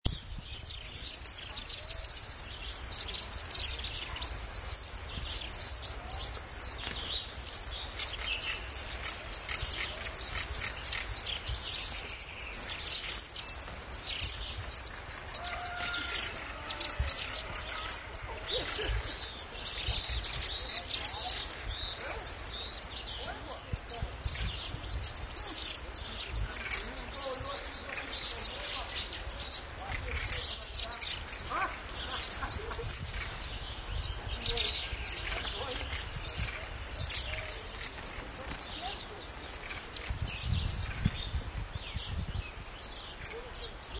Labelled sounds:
Red-necked Tanager (Tangara cyanocephala)
- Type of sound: call
- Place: Caminho do Ouro - Paraty - RJ, Brazil
- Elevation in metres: 500
- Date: 2006-09-22 09:20